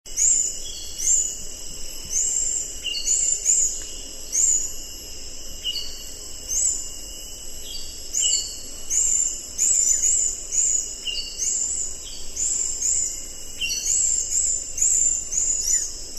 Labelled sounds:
Brown Barbet (Caloramphus fuliginosus)
- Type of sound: call
- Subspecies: fuliginosus
- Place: Selinsing, Gunung Palung National Park, West Kalimantan, Borneo, Indonesia
- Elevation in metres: 60
- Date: 2000-02-25